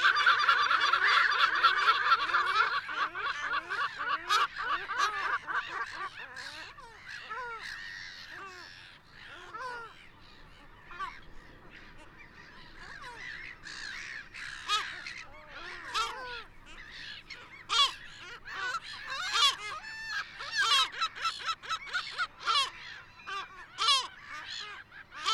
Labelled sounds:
Lesser Black-backed Gull (Larus fuscus)
- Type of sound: call